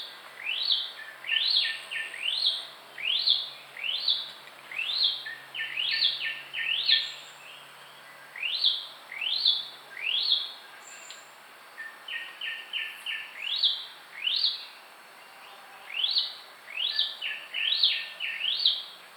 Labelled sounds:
Dark-necked Tailorbird (Orthotomus atrogularis)